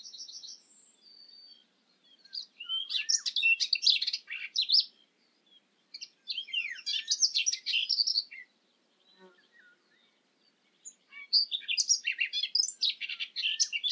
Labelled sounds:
Common Whitethroat (Curruca communis)
- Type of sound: song